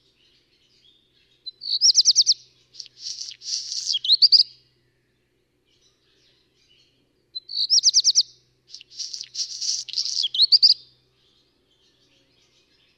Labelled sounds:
Black Redstart (Phoenicurus ochruros)
- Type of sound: song